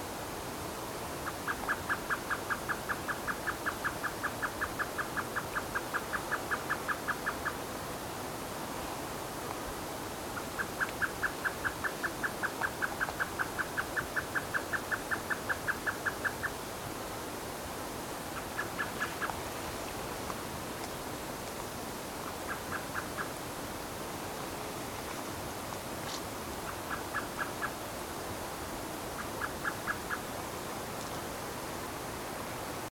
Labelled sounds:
Blackish Tapaculo (Scytalopus latrans)
- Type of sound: song